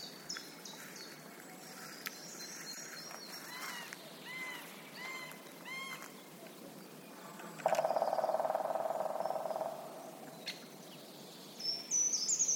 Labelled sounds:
Black Woodpecker (Dryocopus martius)